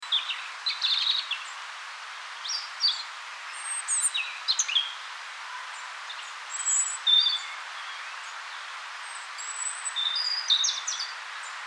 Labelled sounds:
European Robin (Erithacus rubecula)
- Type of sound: song
- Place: Wilhelmshaven, Niedersachsen, Germany
- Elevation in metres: 0
- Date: 2015-02-28 15:43
- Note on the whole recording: Siebethsburg Park, on a shrub, obviously same bird as in XC215370 where it was vocalising a subsong a few secounds before, although this song sounds partly subsong like, it was performed with open bill. some wind artefacts